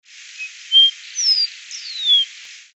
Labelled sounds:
Dark-throated Seedeater (Sporophila ruficollis)
- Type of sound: song
- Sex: male
- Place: Estancia Malabrigo, Gualeguaychú, Entre Rios, -32.54, -58.46, Argentina
- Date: 1999-11-29 11:00
- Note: Singing male in thistle and grass patch